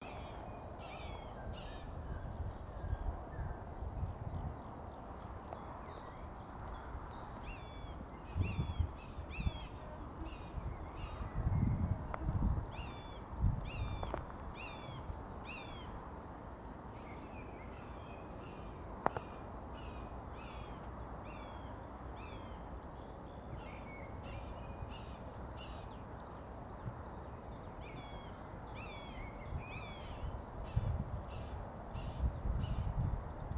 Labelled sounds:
Common Buzzard (Buteo buteo)
- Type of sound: call
- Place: Mykolaiv, Mykolaivs'kyi district, Lviv Oblast, Ukraine
- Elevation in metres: 340
- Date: 2023-07-02 11:00